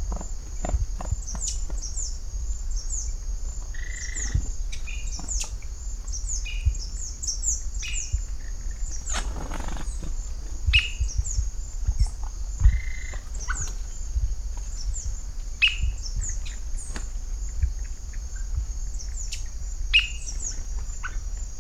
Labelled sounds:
Chestnut-vented Conebill (Conirostrum speciosum)